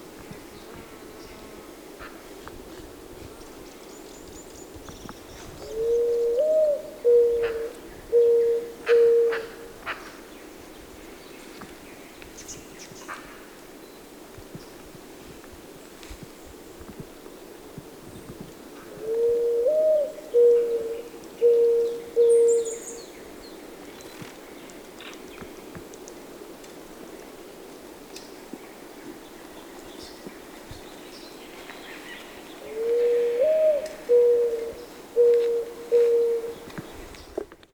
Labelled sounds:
Zenaida Dove (Zenaida aurita)
- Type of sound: call